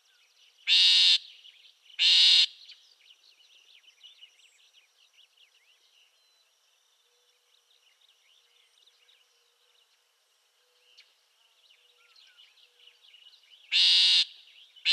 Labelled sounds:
Loggerhead Shrike (Lanius ludovicianus)
- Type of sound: dawn calling